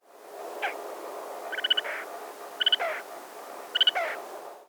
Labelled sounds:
Black Rail (Laterallus jamaicensis)
- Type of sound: song
- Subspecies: salinasi
- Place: Desembocadura del rio Maipo, Chile
- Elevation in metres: 0
- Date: 2022-04-16 11:00
- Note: Song (3 phrases) Playback response to Song (SouthAmerica) 220416_001 - BR001 - Call Song.wav